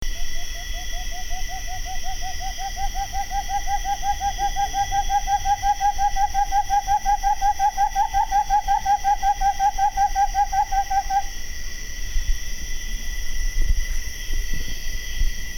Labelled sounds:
Rufescent Screech Owl (Megascops ingens)
- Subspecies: colombianus
- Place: Distrito Metropolitano de Quito, Pichincha, Parroquia Nanegalito, Nueva Granada, Hacienda Los Yumbos, Ecuador
- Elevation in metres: 1600
- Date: 2020-07-18 19:12